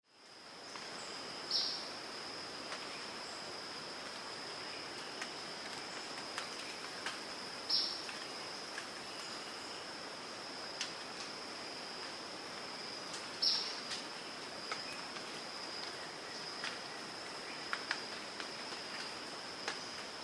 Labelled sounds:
Ornate Flycatcher (Myiotriccus ornatus)
- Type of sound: call
- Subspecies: phoenicurus
- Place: Gualaquiza, Morona Santiago, Ecuador
- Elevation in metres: 1600
- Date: 2014-04-18 16:30